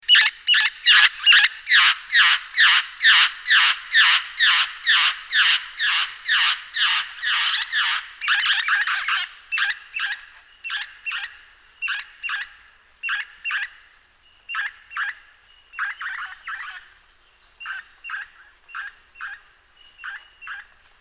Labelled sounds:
Southern Mealy Amazon (Amazona farinosa)
- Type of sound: call
- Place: Mitu, Vaupes, Colombia
- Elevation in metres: 190
- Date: 2011-06-13 06:00
- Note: natural vocalization; calls from a small flyby flock